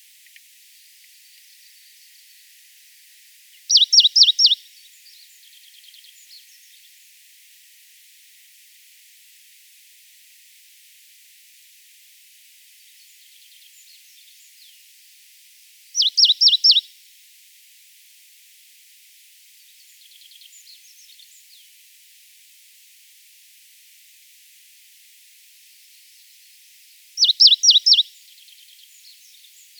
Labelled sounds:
Dusky Warbler (Phylloscopus fuscatus)
- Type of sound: song